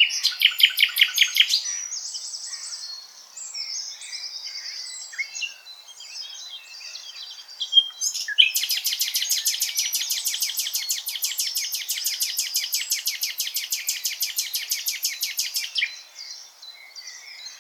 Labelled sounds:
Common Nightingale (Luscinia megarhynchos)
- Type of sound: song